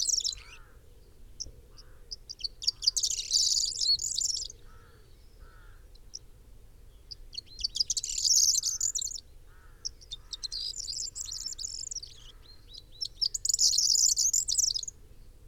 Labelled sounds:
Corn Bunting (Emberiza calandra)
- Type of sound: song